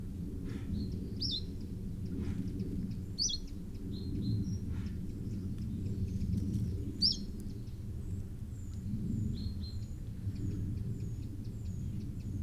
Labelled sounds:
Common Chiffchaff (Phylloscopus collybita)
- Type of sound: call
- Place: Ryedale District (near Helperthorpe), North Yorkshire, England, United Kingdom
- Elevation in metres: 80
- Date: 2017-09-20 08:08